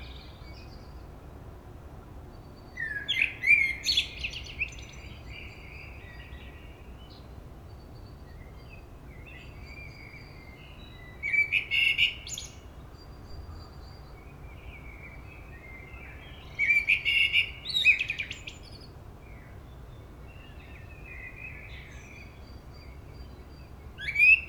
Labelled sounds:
Common Blackbird (Turdus merula)
- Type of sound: song